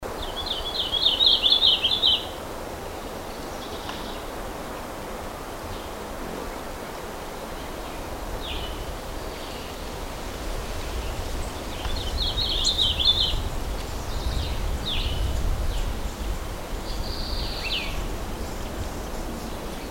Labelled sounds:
Painted Whitestart (Myioborus pictus)
- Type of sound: song
- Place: Slate Creek Divide, Maricopa County, Arizona, United States
- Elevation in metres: 1800
- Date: 2014-05-26 12:37